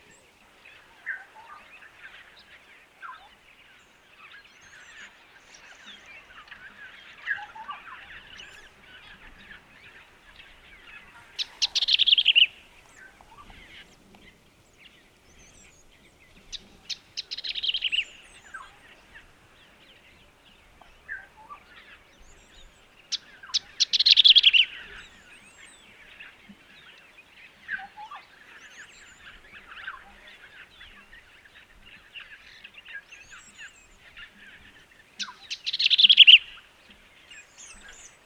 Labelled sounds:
Boran Cisticola (Cisticola bodessa)
- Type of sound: song